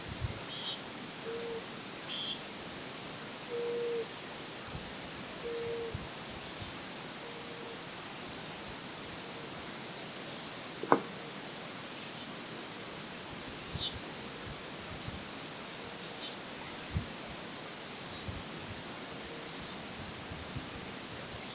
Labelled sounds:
Long-eared Owl (Asio otus)
- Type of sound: call
- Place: Snow Camp Rd, Humboldt County, California, United States
- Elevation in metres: 900
- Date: 2017-06-26 21:30
- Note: Incidental while recording nighthawks